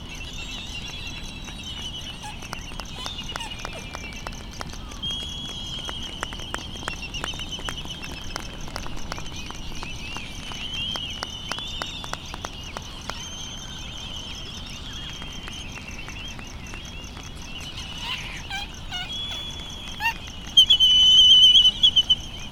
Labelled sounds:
Laysan Albatross (Phoebastria immutabilis)